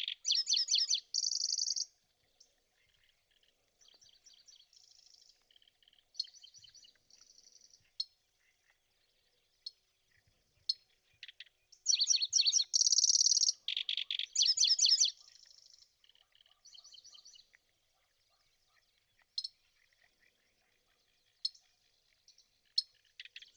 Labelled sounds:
Pallas's Grasshopper Warbler (Helopsaltes certhiola)
- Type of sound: song